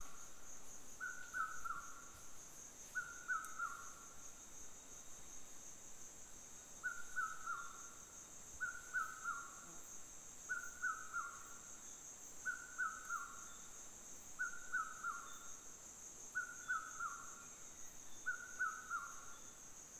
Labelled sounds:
Red-chested Cuckoo (Cuculus solitarius)
- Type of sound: song
- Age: adult
- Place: Nki National Park near Ikwa bai, Cameroon
- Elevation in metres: 600
- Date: 2024-03-21 09:00
- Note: No modification. Primary forest, bird is in midstory. Very common, these birds sing throughout the day